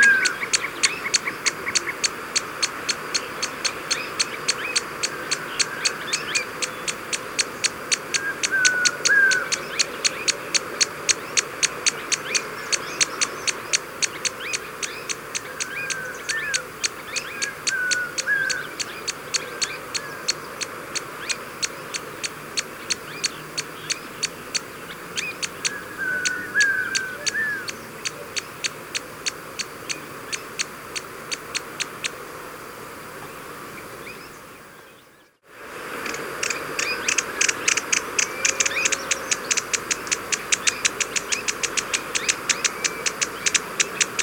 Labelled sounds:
Amazilia Hummingbird (Amazilis amazilia)
- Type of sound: call